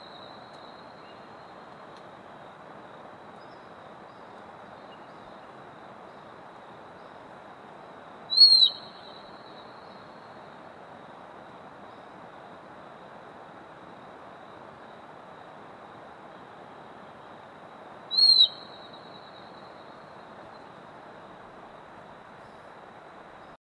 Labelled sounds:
Hooded Antpitta (Grallaricula cucullata)
- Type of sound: song